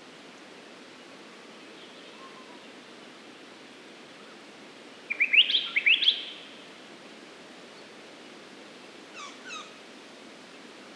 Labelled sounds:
White-plumed Honeyeater (Ptilotula penicillata)